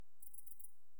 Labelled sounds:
Great Green Bush-cricket (Tettigonia viridissima)
- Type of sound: calling song
- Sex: male
- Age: adult
- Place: Amsterdam, Van Eeghenlaan, Netherlands
- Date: 2017-08-27 00:49